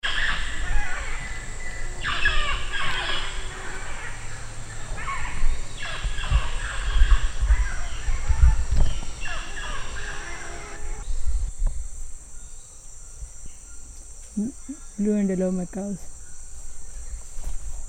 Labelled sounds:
Blue-and-yellow Macaw (Ara ararauna)
- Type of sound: call
- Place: Explorer's Inn Tambopata, Madre de Dios, Peru
- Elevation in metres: 220
- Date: 2010-12-31 07:00
- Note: Two Blue and Yellow Macaw flew by me. I missed the initial call as my recorder was off